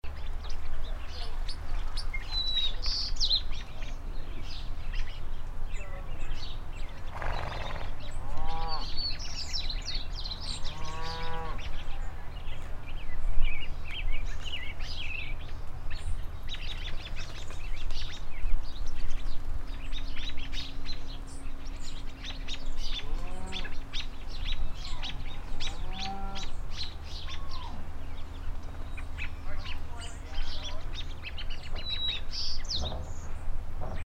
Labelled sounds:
White-crowned Sparrow (Zonotrichia leucophrys)
- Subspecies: pugetensis